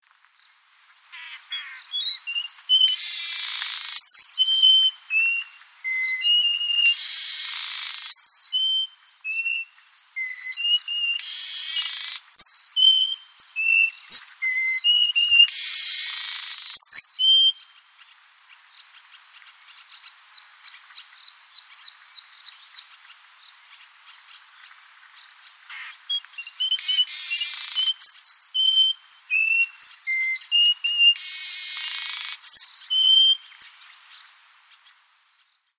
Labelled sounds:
Dark-backed Weaver (Ploceus bicolor)
- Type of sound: song
- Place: Bathurst, Kap River District, Eastern Cape, South Africa
- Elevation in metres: 190
- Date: 2017-01-04 07:01
- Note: Pair of birds singing from riverine bush. Interval between call sequences shortened slightly